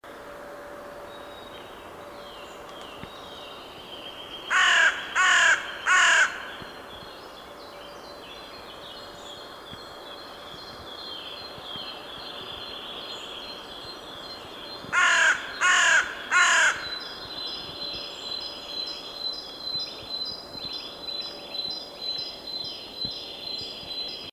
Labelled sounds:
Carrion Crow (Corvus corone)
- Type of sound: call
- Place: Bürgerbusch, forest north of Highway, Germany
- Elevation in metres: 100
- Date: 2021-04-15 09:53